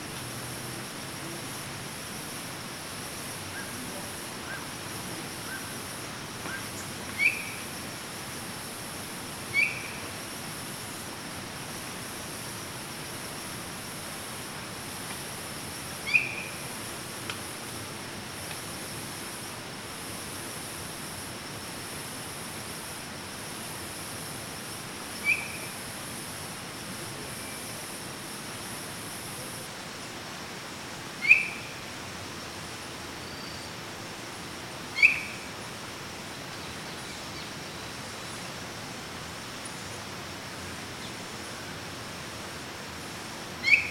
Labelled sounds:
Makira Starling (Aplonis dichroa)
- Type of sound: call